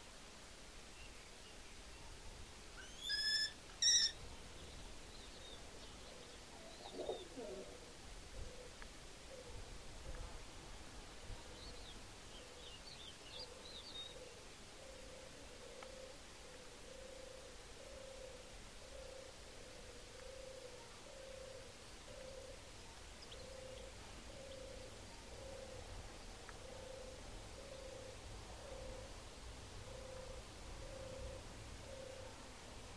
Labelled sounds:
Common Kestrel (Falco tinnunculus)
- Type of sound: call